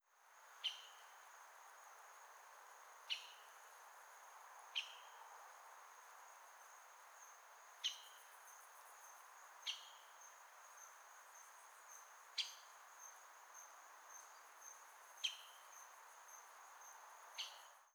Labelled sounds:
Syrian Woodpecker (Dendrocopos syriacus)
- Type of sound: call
- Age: adult
- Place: Ponichala Reserve, Georgia
- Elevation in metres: 360
- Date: 2021-09-18 12:00